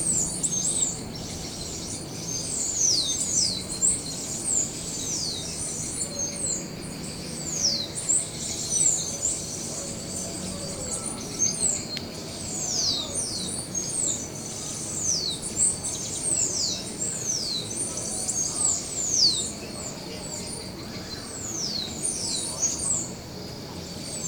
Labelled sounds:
Bananaquit (Coereba flaveola)
- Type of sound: song